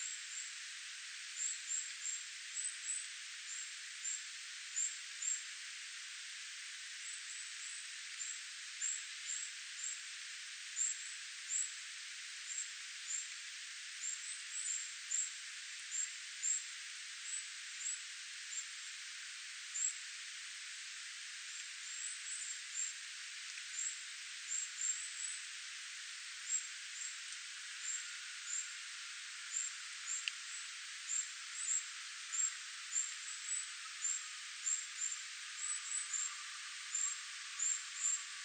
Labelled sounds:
Goldcrest (Regulus regulus)
- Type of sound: call